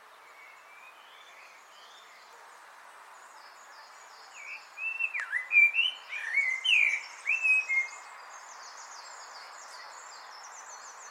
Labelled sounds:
Common Blackbird (Turdus merula)
- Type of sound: song